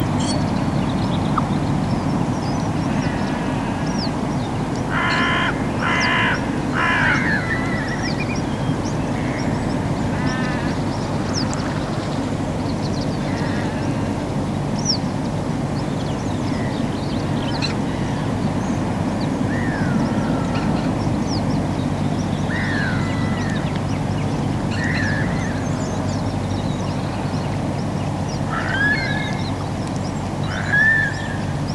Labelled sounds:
Western Yellow Wagtail (Motacilla flava)
- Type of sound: flight call
- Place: Ireland (near Ballyvoge), Cork, County Cork, Ireland
- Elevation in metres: 50
- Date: 2021-09-17 07:30